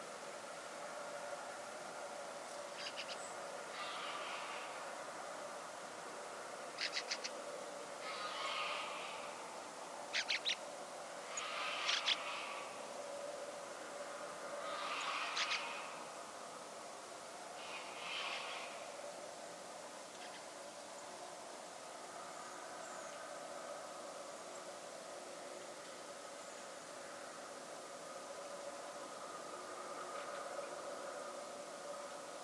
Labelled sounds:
Ring Ouzel (Turdus torquatus)
- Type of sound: nocturnal flight call
- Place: Bekemaheerd, Groningen, Groningen, Netherlands
- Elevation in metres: 0
- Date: 2023-10-08 04:00